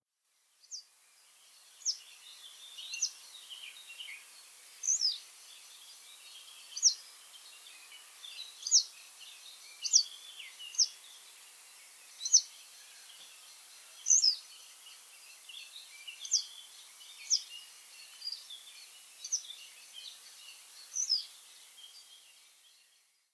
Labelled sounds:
Western Yellow Wagtail (Motacilla flava)
- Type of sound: flight call
- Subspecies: flava
- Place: Ida Gerhard, Netherlands
- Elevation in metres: 10
- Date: 2021-07-09 05:15